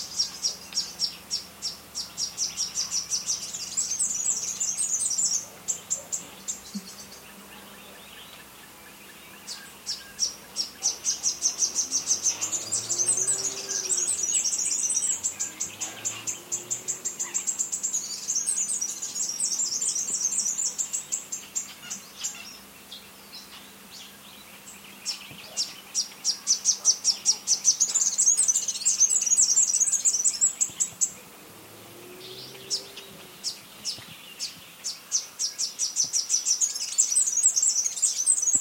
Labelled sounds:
Southern Double-collared Sunbird (Cinnyris chalybeus)
- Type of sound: song
- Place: Grahamstown, Western District, Eastern Cape, South Africa
- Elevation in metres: 600
- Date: 2016-03-17 10:00
- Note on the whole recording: Bird seen singing from a tree above a creeper with trumpet shaped flowers